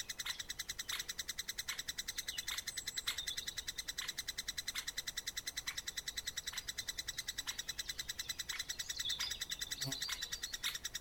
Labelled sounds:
Eurasian Three-toed Woodpecker (Picoides tridactylus)